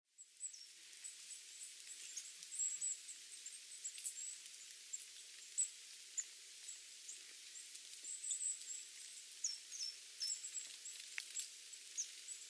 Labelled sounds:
Goldcrest (Regulus regulus)
- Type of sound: call
- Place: Viersen (near Brüggen), Düsseldorf, Nordrhein-Westfalen, Germany
- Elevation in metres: 80
- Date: 2018-11-25 10:00
- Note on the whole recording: ruisonderdrukking, gemengd bos, fouragerend in de boomtoppen